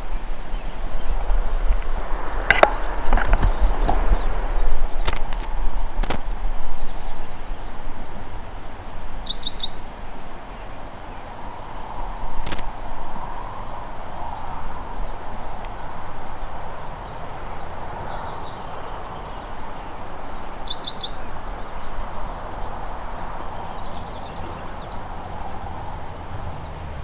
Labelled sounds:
MacGillivray's Warbler (Geothlypis tolmiei)
- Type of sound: song